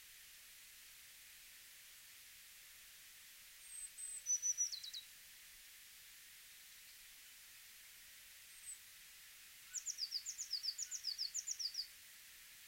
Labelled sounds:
Eurasian Blue Tit (Cyanistes caeruleus)
- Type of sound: song